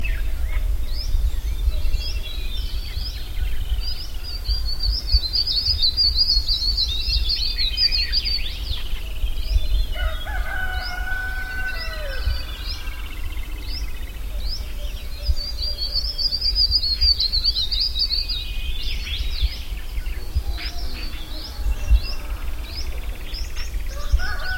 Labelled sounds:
Verditer Flycatcher (Eumyias thalassinus)
- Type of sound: song
- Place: morning China Guangxi province, Yizhou, Beishanzhen, Shizi mountain
- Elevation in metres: 240
- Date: 2011-04-14